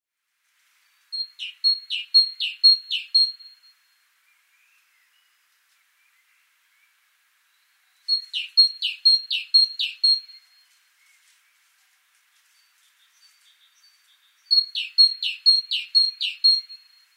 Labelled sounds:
Great Tit (Parus major)
- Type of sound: song
- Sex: male
- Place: Zuidoost Singelsgracht e.o., Den Haag, ZH, Netherlands
- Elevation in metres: 0
- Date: 2013-04-12 06:00
- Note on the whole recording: Part 6 of 7. Six songtypes and variants from the same session. Resident urban male near nest box between two and one hour before sunrise. Recording distance 1 - 3 m. See also XC129323 XC129324 XC129325 XC129326 XC129327 XC129329